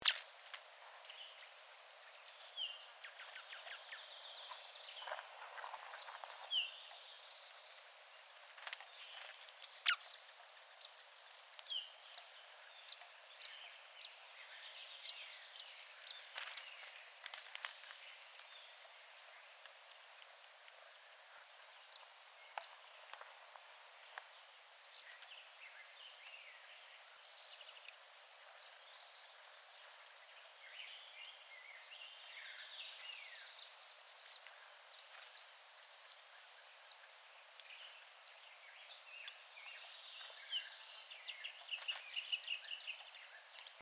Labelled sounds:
Yellow-eyed Junco (Junco phaeonotus)
- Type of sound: call
- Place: Barfoot Junction, Cochise Co., Arizona, United States
- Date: 2009-05-20 08:40
- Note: various calls given during an antagonistic encounter